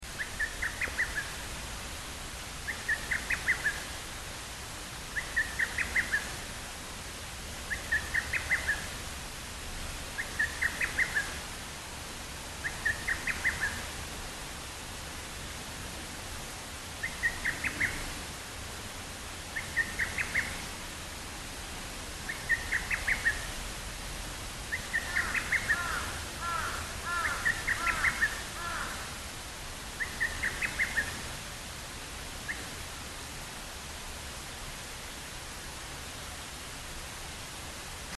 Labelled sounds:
Lesser Cuckoo (Cuculus poliocephalus)
- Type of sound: song
- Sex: male
- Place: Bonggoksa Temple, Geoje-si, Gyeongsangnam-do, South Korea
- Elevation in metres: 100
- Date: 2014-06-06 18:00
- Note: Lesser Cuckoo recorded using LG Optimus smartphone. This bird was singing intermittently near the Bonggoksa temple, on a mountainside dominated by broad-leaf deciduous with some evergreen mixed in. The bird was calling naturally from somewhere in the canopy, across a small gully. A mountain stream can be heard in the background. Presumably same bird as in XC181334